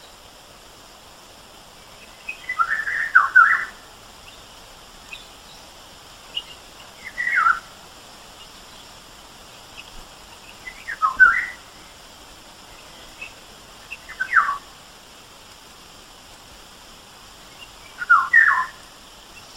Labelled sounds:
Eurasian Golden Oriole (Oriolus oriolus)
- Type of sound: song